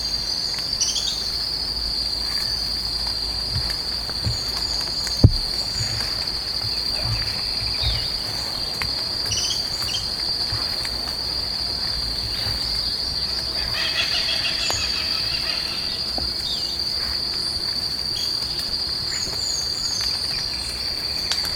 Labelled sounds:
Drab-breasted Bamboo Tyrant (Hemitriccus diops)
- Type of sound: song
- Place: PP Urugua-i, Misiones, Argentina
- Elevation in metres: 320
- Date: 2018-12-01 07:00